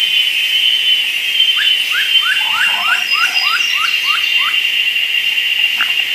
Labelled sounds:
Planalto Woodcreeper (Dendrocolaptes platyrostris)
- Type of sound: song
- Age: adult
- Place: Taquaral de Goiás, Taquaral de Goiás, Goiás, Brazil
- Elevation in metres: 750
- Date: 2021-10-21 8:07